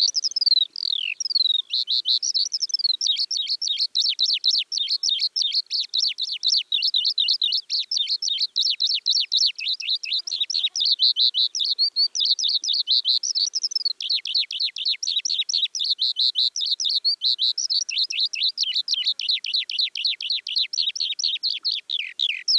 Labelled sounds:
Eurasian Skylark (Alauda arvensis)
- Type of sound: song